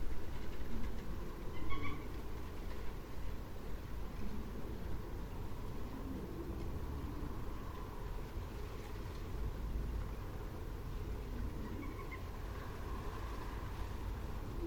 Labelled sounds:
Common Moorhen (Gallinula chloropus)
- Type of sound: nocturnal flight call
- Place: Region Hannover (near Uetze), Niedersachsen, Germany
- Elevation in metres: 60
- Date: 2021-03-21 01:50